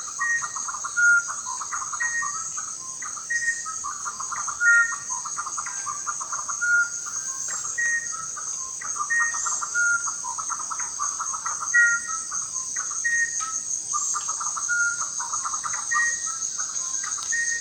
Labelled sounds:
Song Wren (Cyphorhinus phaeocephalus)
- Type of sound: song